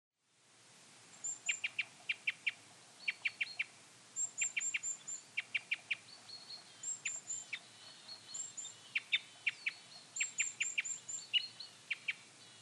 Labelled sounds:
Parrot Crossbill (Loxia pytyopsittacus)
- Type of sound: alarm call, flight call
- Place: Slätmossen, Östervåla area, Uppland, Sweden
- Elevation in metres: 80
- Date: 2013-03-31 09:55
- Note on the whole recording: Flight and excitement calls of at least 6 birds. After playing Pygmy Owl song